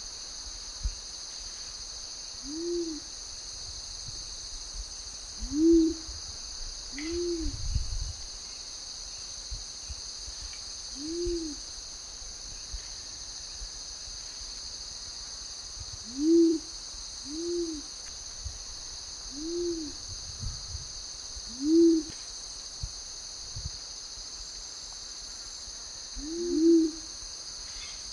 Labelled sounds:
Flame-breasted Fruit Dove (Ptilinopus marchei)
- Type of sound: song